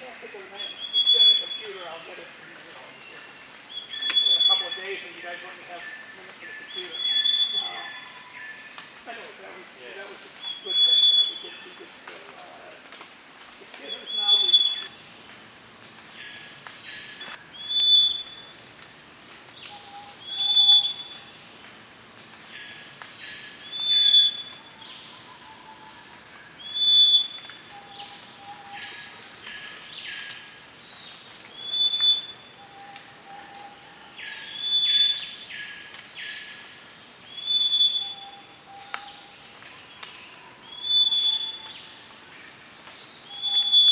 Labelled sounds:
Rufous-winged Philentoma (Philentoma pyrhoptera)
- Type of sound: song